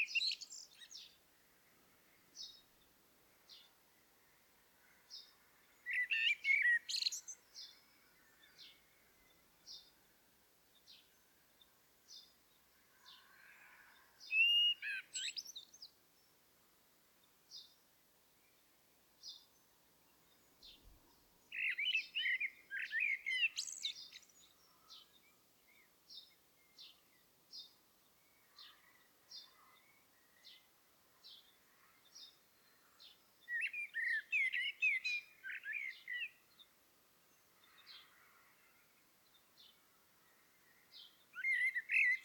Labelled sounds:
Common Blackbird (Turdus merula)
- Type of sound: song